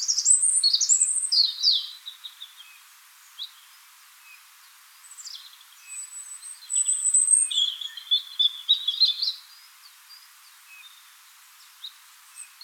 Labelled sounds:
European Robin (Erithacus rubecula)